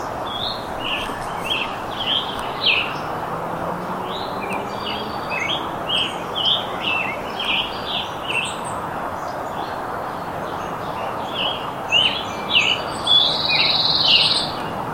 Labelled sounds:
Scarlet Tanager (Piranga olivacea)
- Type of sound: song
- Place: Sharp's Ridge Memorial Park, Knoxville, Tennessee, United States
- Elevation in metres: 400
- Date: 2014-05-03 09:00